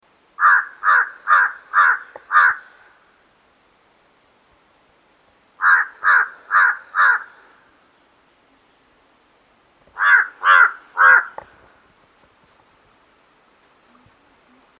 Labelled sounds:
Indian Jungle Crow (Corvus culminatus)
- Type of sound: call
- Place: Horton Plains NP, Sabaragamuwa Province, Sri Lanka
- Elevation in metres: 2100
- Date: 2014-12-17